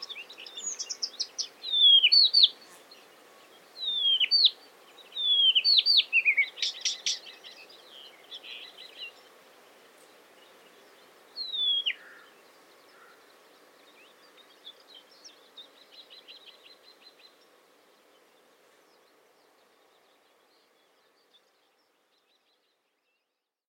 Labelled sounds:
Blyth's Reed Warbler (Acrocephalus dumetorum)
- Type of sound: song